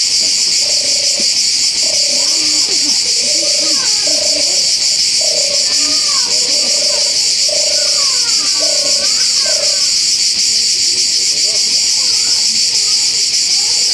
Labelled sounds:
European Turtle Dove (Streptopelia turtur)
- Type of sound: song